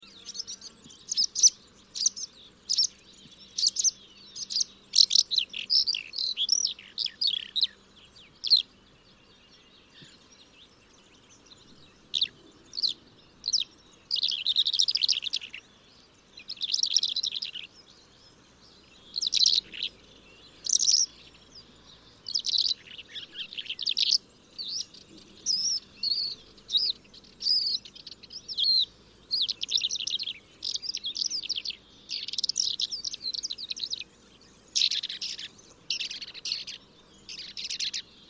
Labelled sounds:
Mediterranean Short-toed Lark (Alaudala rufescens)
- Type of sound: song
- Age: adult
- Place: El Soleràs tm, Les Garrigues, Catalunya, Spain
- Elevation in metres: 380
- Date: 2022-04-16 10:00
- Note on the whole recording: Perched on a rock. Windy morning